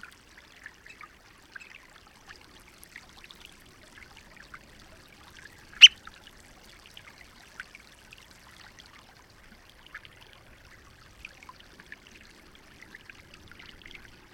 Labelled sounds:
Diademed Sandpiper-Plover (Phegornis mitchellii)
- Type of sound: call